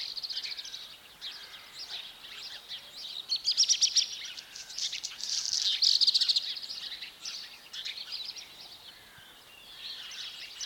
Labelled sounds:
Black Redstart (Phoenicurus ochruros)
- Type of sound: song